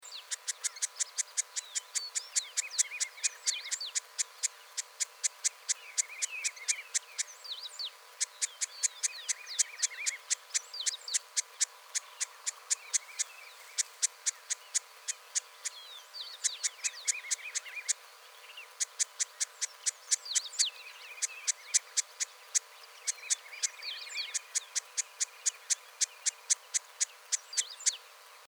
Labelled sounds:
Grass Wren (Cistothorus platensis)
- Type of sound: call
- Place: Aiuruoca, Minas Gerais, Brazil
- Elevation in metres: 1100
- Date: 2013-09-27 09:10